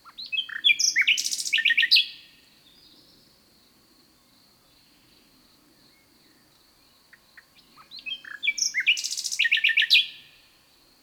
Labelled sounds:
Common Nightingale (Luscinia megarhynchos)
- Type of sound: song